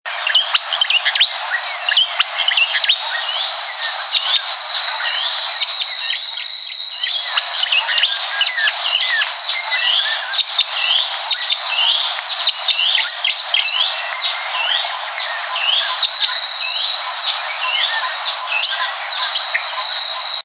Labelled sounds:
Mackinnon's Shrike (Lanius mackinnoni)
- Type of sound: song
- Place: Obudu Cattle Ranch Nature Reserve, Cross River., Nigeria
- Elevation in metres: 1600
- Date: 2015-04-11 08:20
- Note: Singing from high up in a eucalyptus on the edge of the forest reserve. Same as XC241767 after playback